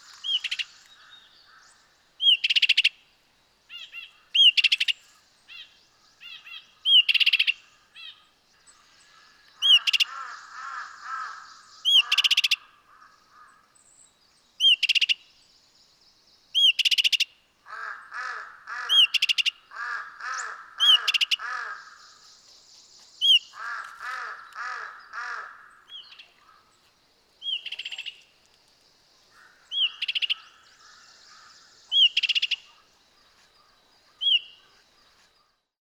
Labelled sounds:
Rusty-tailed Flycatcher (Ficedula ruficauda)